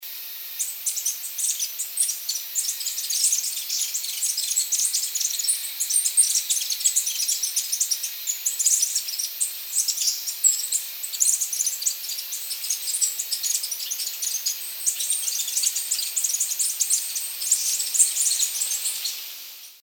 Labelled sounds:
Red-necked Tanager (Tangara cyanocephala)
- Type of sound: call
- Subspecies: cyanocephala
- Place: Boraceia Biological Station, SP state, Brazil
- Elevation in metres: 825
- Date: 2000-04-05 12:48
- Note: Edge of montane forest. Small flock in a tree beside the road